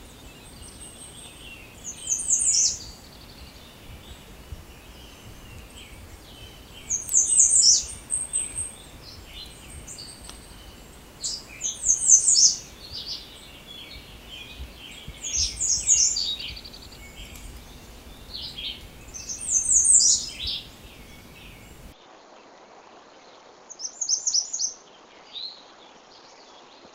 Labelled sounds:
American Redstart (Setophaga ruticilla)
- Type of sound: song